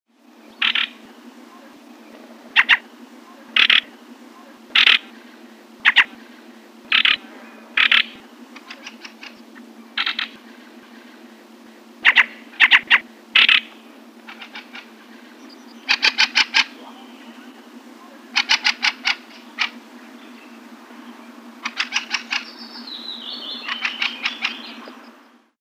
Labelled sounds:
Fieldfare (Turdus pilaris)
- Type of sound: song
- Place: Folkeparken, Tromsø, Norway
- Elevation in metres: 30
- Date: 1969-06-01 08:00